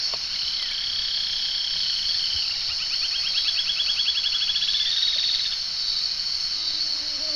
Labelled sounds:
Cinereous-breasted Spinetail (Synallaxis hypospodia)
- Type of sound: call
- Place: Pantanal, Porto Jofre area, Mato Grosso, Brazil
- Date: 2005-07-28 17:30
- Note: ID certainty 100%. (Archiv. tape 377 side A track 6 seq. D)